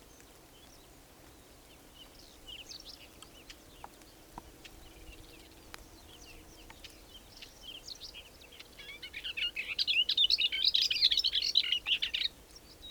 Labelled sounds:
Booted Warbler (Iduna caligata)
- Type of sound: song